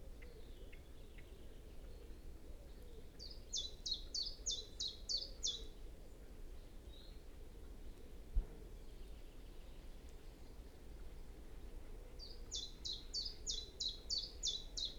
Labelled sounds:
Common Chiffchaff (Phylloscopus collybita)
- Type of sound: song